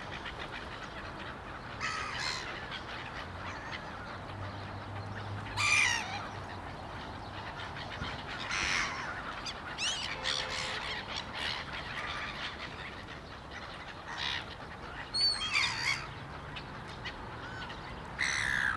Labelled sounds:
Black-headed Gull (Chroicocephalus ridibundus)
- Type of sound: call